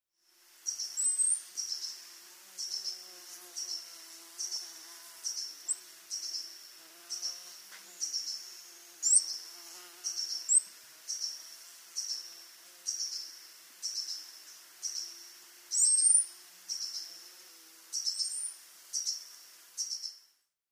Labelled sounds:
Golden-breasted Fruiteater (Pipreola aureopectus)
- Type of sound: call
- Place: Chamicero del Perijá Proaves Reserve, Cesar, Colombia
- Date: 2021-11-12 08:30